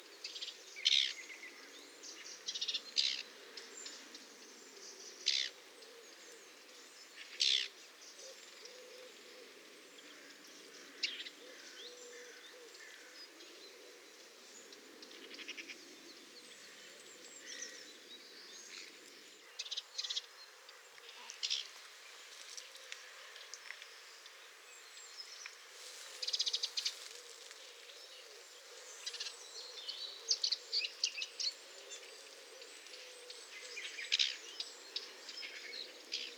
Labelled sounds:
Melodious Warbler (Hippolais polyglotta)
- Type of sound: alarm call, call
- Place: Gif-sur-Yvette, Essonne, Île-de-France, France
- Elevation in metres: 70
- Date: 2020-07-26 06:00